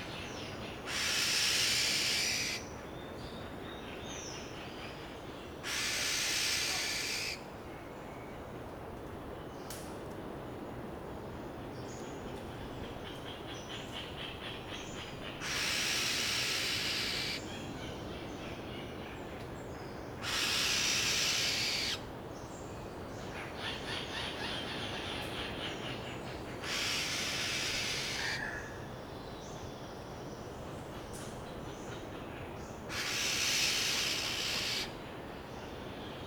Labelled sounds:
Seychelles Magpie-Robin (Copsychus sechellarum)
- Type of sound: call